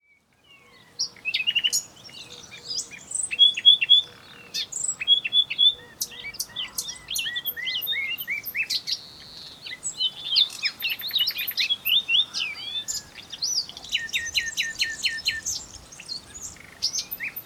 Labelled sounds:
Common Nightingale (Luscinia megarhynchos)
- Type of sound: song
- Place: Ribeira do Almagem Zona Norte, Tavira, Faro, Portugal
- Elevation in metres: 10
- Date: 2022-03-20 09:03